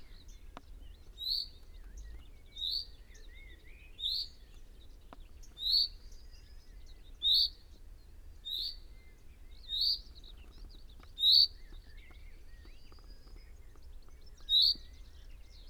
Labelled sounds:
Common Chaffinch (Fringilla coelebs)
- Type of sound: call
- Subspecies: coelebs
- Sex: male
- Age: adult
- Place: Ryedale District (near West Lutton), North Yorkshire, England, United Kingdom
- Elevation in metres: 80
- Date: 2020-05-21 09:26